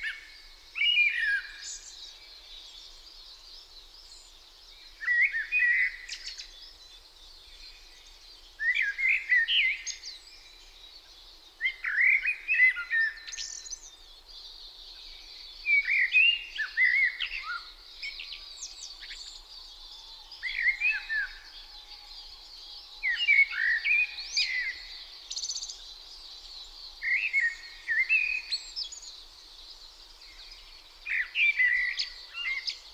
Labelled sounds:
Common Blackbird (Turdus merula)
- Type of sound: song